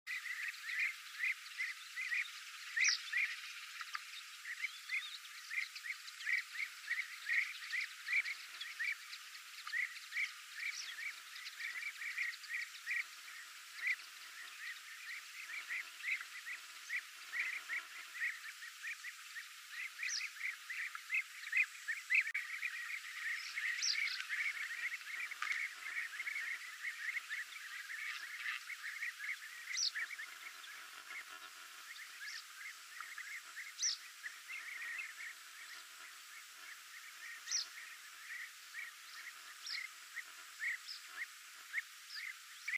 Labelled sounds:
European Bee-eater (Merops apiaster)
- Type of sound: flight call
- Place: brazo del este, sevilla, andalucía, Spain
- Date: 2015-08-01
- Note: El ecosistema consiste en un mosaico de cultivos de arroz y su sistema de irrigación consistente en una serie de canales cubiertos de vegetación palustre y con una gran diversidad faunística. También hay zonas áridas y eriales